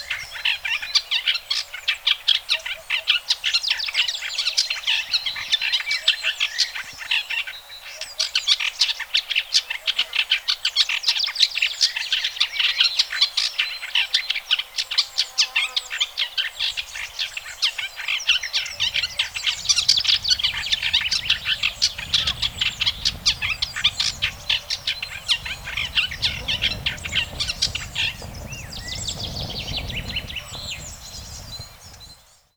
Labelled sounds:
Masked Shrike (Lanius nubicus)
- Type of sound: song
- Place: Lesbos, Greece
- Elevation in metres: 278
- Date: 2012-05-03 08:15
- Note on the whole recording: Platania track